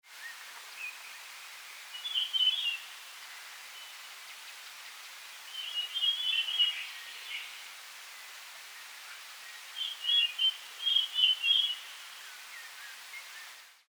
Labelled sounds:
Archer's Ground Robin (Cossypha archeri)
- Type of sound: song
- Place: Mgahinga National Park, Kisoro, Uganda
- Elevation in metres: 2400
- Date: 2015-02-24 07:46